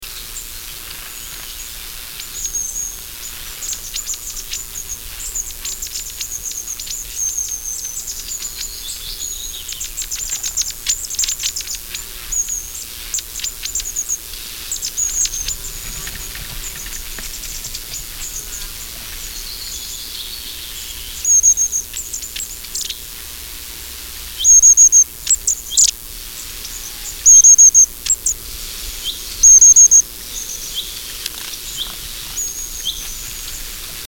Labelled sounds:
Long-tailed Tit (Aegithalos caudatus)
- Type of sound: call
- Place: Båtfors, Uppland, Sweden
- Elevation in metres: 0
- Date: 1991-07-06 06:15